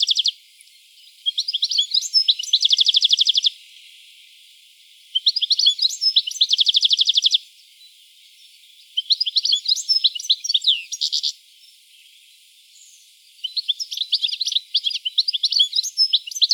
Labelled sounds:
European Goldfinch (Carduelis carduelis)
- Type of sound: song